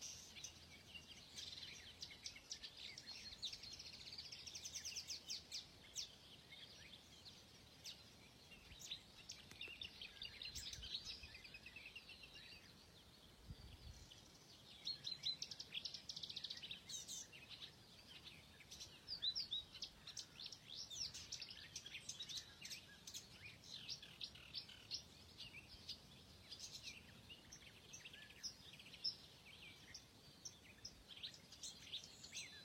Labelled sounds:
Marsh Warbler (Acrocephalus palustris)
- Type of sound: song